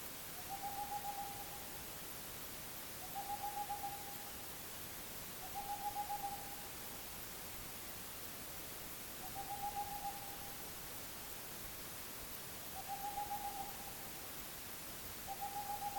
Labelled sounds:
Boreal Owl (Aegolius funereus)
- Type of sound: song